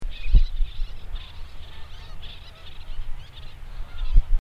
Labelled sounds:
Little Tern (Sternula albifrons)
- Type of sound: flight call
- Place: Great Britain, Norfolk, England, United Kingdom
- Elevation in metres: 0
- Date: 2020-08-06 09:00